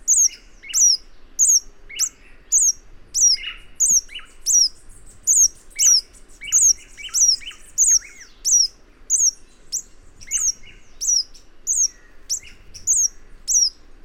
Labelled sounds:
Scale-throated Hermit (Phaethornis eurynome)
- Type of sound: song